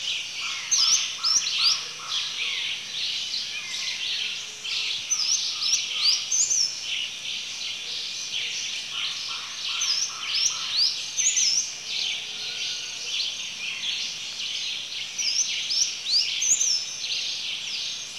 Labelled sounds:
White-winged Tanager (Piranga leucoptera)
- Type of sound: song
- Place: El Naranjo area, San Luis Potosí 200 -, Mexico
- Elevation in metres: 1100
- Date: 2000-06-06 06:00